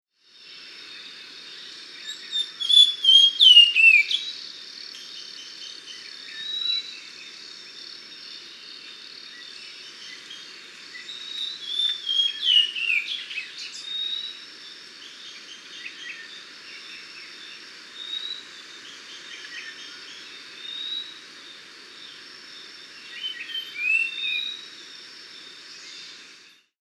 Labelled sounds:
Blue-black Grosbeak (Cyanoloxia cyanoides)
- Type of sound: song
- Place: Las Heliconias Lodge, Alajuela, Costa Rica
- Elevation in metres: 800
- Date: 2010-03-25 07:25